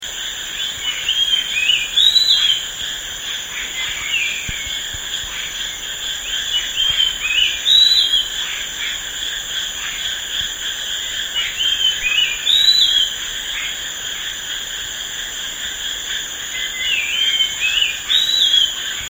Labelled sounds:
Yellow-wattled Bulbul (Poliolophus urostictus)
- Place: Hamut Camp #1, Baliuag, Sierra Madre Mountains, Luzon, Philippines